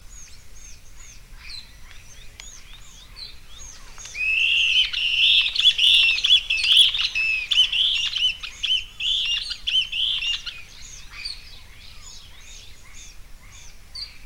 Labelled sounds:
Yellow-bellied Elaenia (Elaenia flavogaster)
- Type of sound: song
- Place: Villa Lola area, Bolivar, Venezuela
- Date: 2003-08-08 06:00
- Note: ID certainty 100%. (Archiv. tape 177 side A track 30 seq. A)